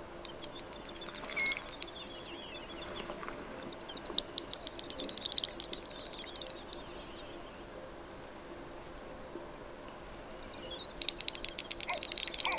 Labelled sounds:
Great Snipe (Gallinago media)
- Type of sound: lekking display